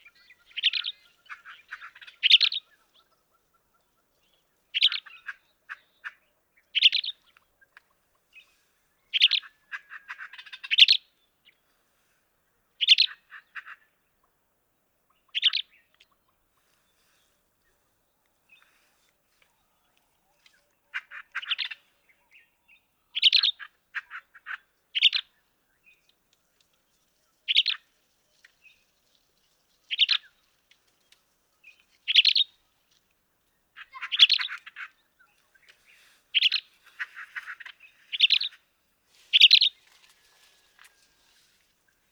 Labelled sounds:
Brown-tailed Rock Chat (Oenanthe scotocerca)
- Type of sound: song